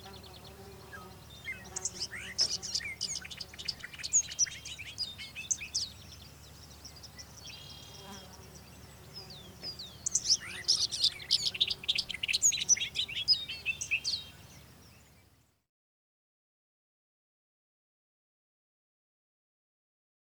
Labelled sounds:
Bobolink (Dolichonyx oryzivorus)
- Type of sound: song